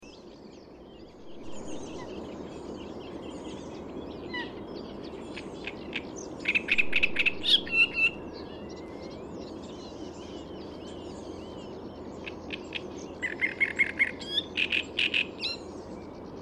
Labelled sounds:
Great Reed Warbler (Acrocephalus arundinaceus)
- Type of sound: song
- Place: South Cambridgeshire District (near Fen Drayton), Cambridgeshire, England, United Kingdom
- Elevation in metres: 10
- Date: 2018-06-25 05:30